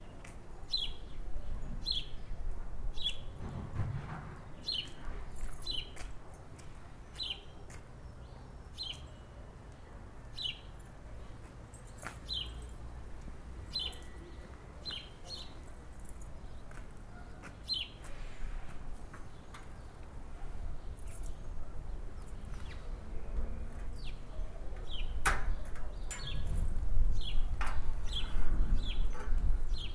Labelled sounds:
House Sparrow (Passer domesticus)
- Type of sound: song
- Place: Chiguayante, Concepción Province, Bio-Bio, Chile
- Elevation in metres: 40
- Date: 2013-07-21 13:00
- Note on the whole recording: Recording normalized to -6 dB. Closest bird seen lounging at tree branch, other birds around, on trees, wires, rooftops, etc. Recording done in suburban Chile, somewhat densely inhabited, mostly houses, sunny and wintry Sunday afternoon